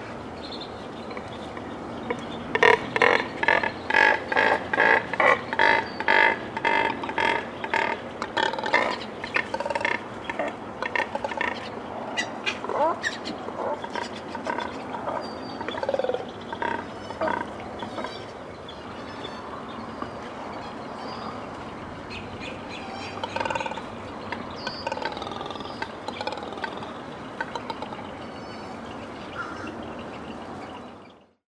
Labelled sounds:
Double-crested Cormorant (Nannopterum auritum)